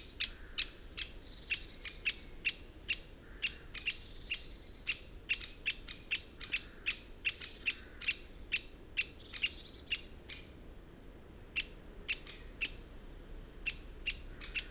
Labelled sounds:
Great Spotted Woodpecker (Dendrocopos major)